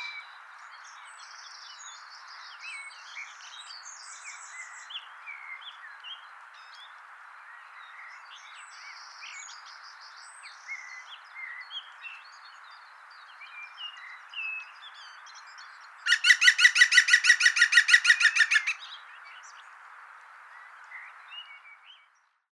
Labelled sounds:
European Green Woodpecker (Picus viridis)
- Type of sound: song